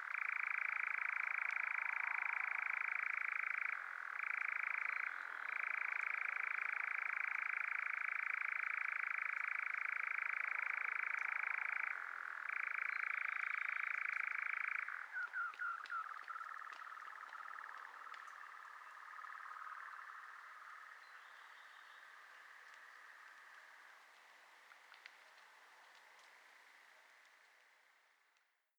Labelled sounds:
European Nightjar (Caprimulgus europaeus)
- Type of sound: song